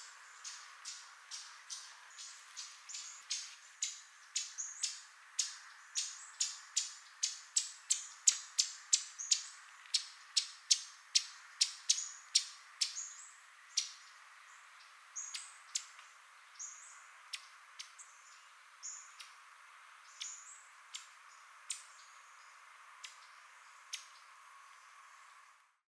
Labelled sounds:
Ovenbird (Seiurus aurocapilla)
- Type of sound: call